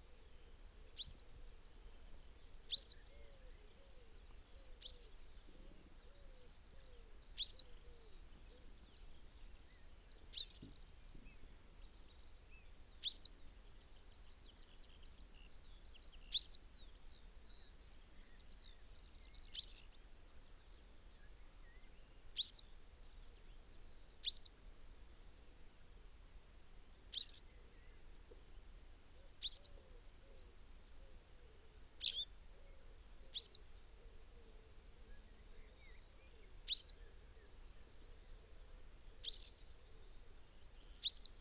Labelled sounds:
Western Yellow Wagtail (Motacilla flava)